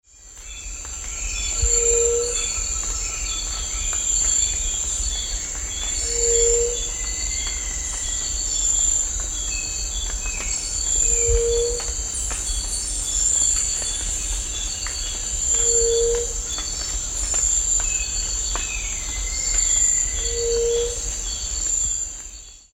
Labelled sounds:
Pallid Dove (Leptotila pallida)
- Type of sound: song
- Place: Esmeraldas: Playa de Oro, village and vicinity, Río Santiago, Ecuador
- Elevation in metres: 60
- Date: 1997-11-27